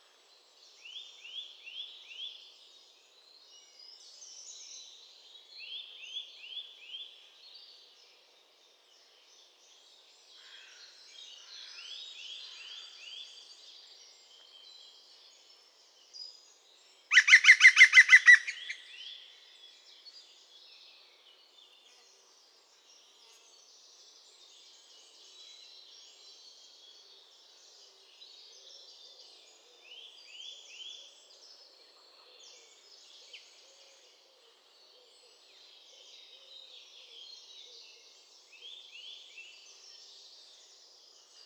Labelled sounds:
European Green Woodpecker (Picus viridis)
- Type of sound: song